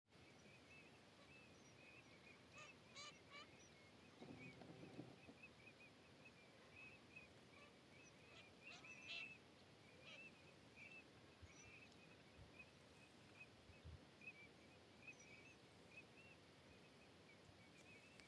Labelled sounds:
Eurasian Teal (Anas crecca)
- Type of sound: call
- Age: adult
- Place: Aprigliano, Province of Cosenza, Calabria, Italy
- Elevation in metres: 1300
- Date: 2023-01-22 11:11